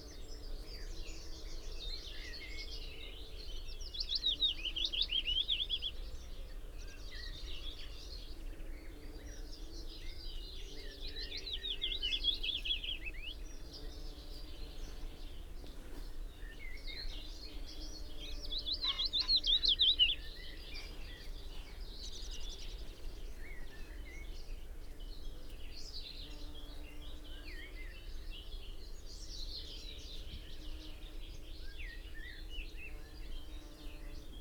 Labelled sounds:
Willow Warbler (Phylloscopus trochilus)
- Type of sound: song